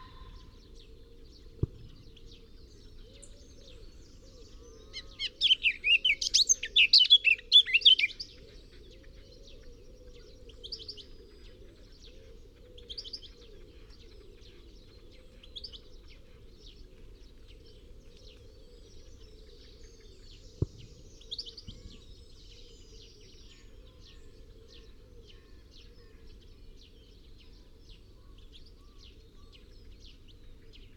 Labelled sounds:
Eurasian Blackcap (Sylvia atricapilla)
- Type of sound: song